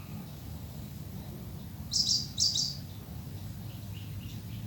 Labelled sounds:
Red-headed Myzomela (Myzomela erythrocephala)
- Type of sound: call
- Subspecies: erythrocephala
- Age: adult
- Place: Lee Point, Darwin Municipality, Northern Territory, Australia
- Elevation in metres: 10
- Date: 2022-07-10 08:33